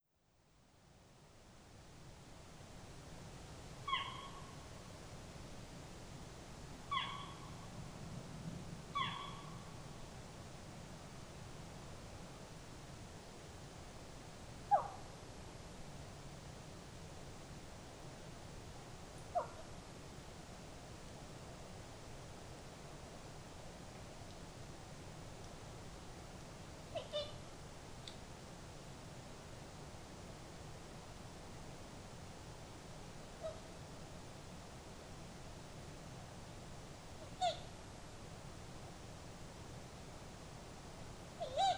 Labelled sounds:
Boreal Owl (Aegolius funereus)
- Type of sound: call
- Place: Vindeln, Vindeln Municipality, Västerbottens län, Sweden
- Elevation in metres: 170
- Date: 2022-01-21 19:00
- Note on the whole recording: Excerpt from an unattended multiday recording session in older coniferous forest. The calls in the first section sounds like Boreal Owl to me, although they lack the smacking quality I associate with BO. The calls in the second section beginning at 00:27 and most prominent at 00:41 and onwards are peculiar, and I have not heard calls of this type from BO before, but I cannot come up with any alternative species